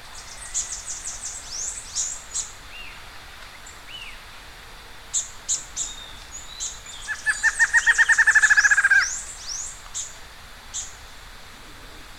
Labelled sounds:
Chestnut-backed Antshrike (Thamnophilus palliatus)
- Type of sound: song